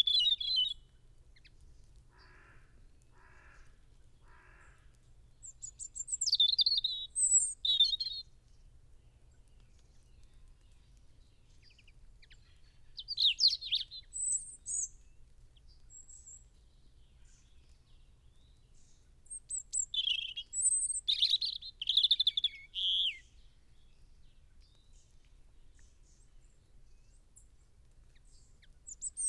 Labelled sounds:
European Robin (Erithacus rubecula)
- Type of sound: song